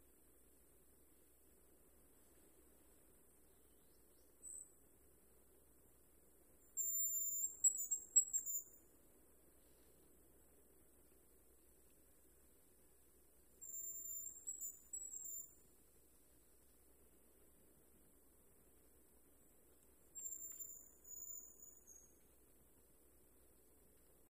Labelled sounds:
Hazel Grouse (Tetrastes bonasia)
- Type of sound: song